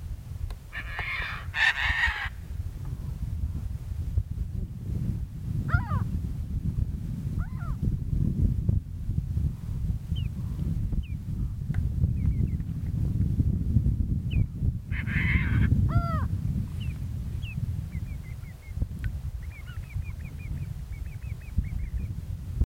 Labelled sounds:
Caspian Tern (Hydroprogne caspia)
- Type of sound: flight call